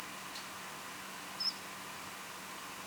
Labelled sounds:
Tree Pipit (Anthus trivialis)
- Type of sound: nocturnal flight call
- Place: Skanörs södra stadspark, Vellinge Municipality, Skåne län, Sweden
- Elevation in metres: 0
- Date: 2020-09-15 03:16
- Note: I suppose that this is what people call "the M call"